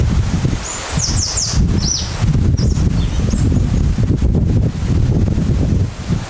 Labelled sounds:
Principe Seedeater (Crithagra rufobrunnea)
- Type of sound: call
- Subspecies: fradei
- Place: Boné de Jóquei, Sao Tome
- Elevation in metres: 0
- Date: 2016-07-16 11:00
- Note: The background noise is caused by high waves hitting rocks